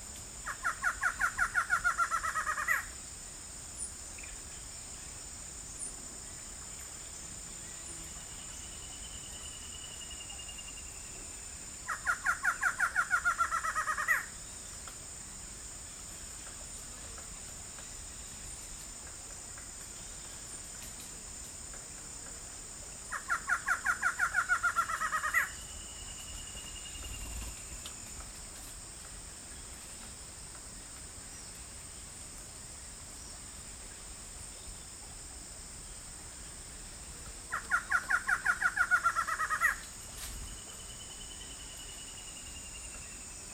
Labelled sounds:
Barred Antshrike (Thamnophilus doliatus)
- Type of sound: song